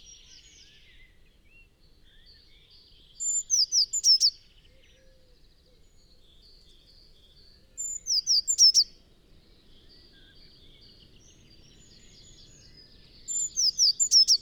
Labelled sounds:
Eurasian Blue Tit (Cyanistes caeruleus)
- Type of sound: song